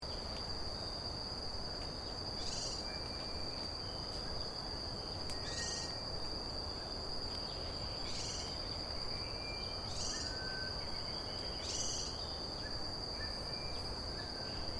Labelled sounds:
Forest White-eye (Zosterops stenocricotus)
- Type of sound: alarm call
- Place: Mbam et Djerem National Park, WCS research station for Chimpanzee studies, main camp, Cameroon
- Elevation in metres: 750
- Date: 2019-03-04 18:00
- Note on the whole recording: I observed a pair vocalizing on understory I consider that is this species because the wide white mask in the face, dusky yellow on the back and because I saw them well deep into the forest. Also sonogram looks quite ok for the call of the species see XC384078 Paweł Szymański recording sonogram between 79 to 98 seconds. Recording distance was 5 meters. I think that is a alarm call probably